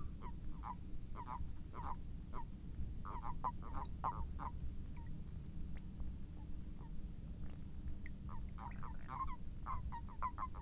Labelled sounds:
Common Toad (Bufo bufo)
- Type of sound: advertisement call